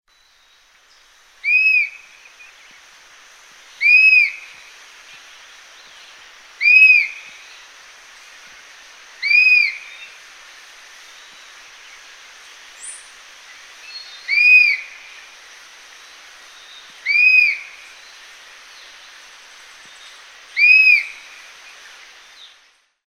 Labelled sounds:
Dusky-capped Flycatcher (Myiarchus tuberculifer)
- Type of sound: call
- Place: La Petrolea area, Tachira, Venezuela
- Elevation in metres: 700
- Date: 1996-12-25 17:00
- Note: ID certainty 100%. (Archiv. tape 50 side B track 7 seq. A)